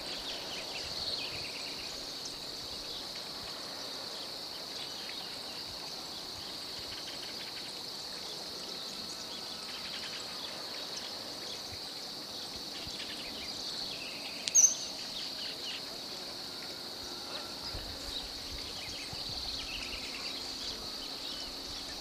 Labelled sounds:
White-headed Marsh Tyrant (Arundinicola leucocephala)
- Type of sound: song